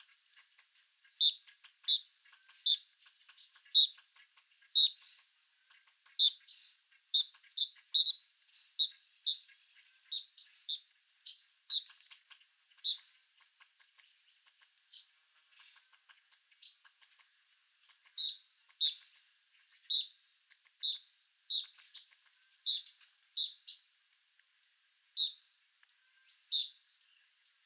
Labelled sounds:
Canyon Wren (Catherpes mexicanus)
- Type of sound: call